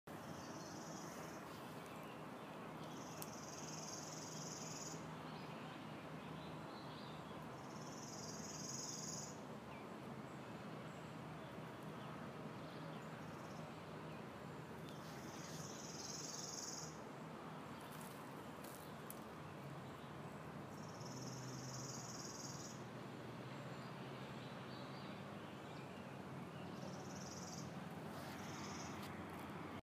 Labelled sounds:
Worm-eating Warbler (Helmitheros vermivorum)
- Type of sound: song
- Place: Allegheny (near Vandergrift), Allegheny County, Pennsylvania, United States
- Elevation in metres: 260
- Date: 2014-06-07 15:30